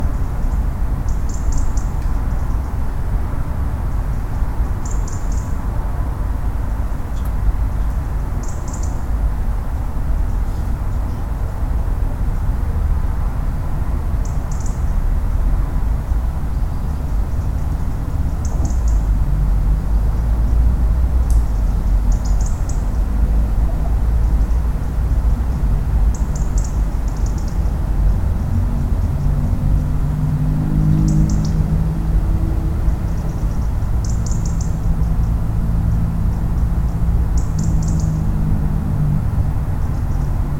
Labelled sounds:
European Robin (Erithacus rubecula)
- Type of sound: call
- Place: Dziki Park Angielski na Gocławiu (near Warszawa), Warszawa, Mazowieckie, Poland
- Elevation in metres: 80
- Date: 2021-10-03 07:00